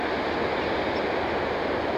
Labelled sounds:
Black Redstart (Phoenicurus ochruros)
- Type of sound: nocturnal flight call
- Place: Île-de-Sein, Finistère, Bretagne, France
- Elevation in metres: 0
- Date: 2019-10-06 01:00